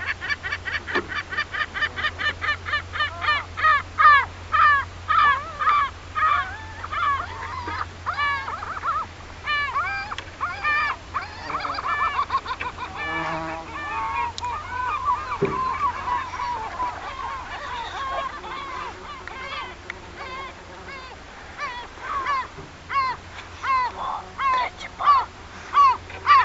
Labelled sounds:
Caspian Gull (Larus cachinnans)